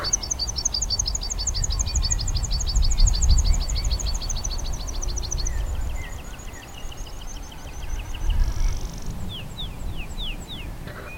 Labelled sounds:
Meadow Pipit (Anthus pratensis)
- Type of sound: song
- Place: Zaborow near Leszno, mazowieckie, Kampinos National Park, Poland
- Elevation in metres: 50
- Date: 2017-04-29 07:00
- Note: wet meadow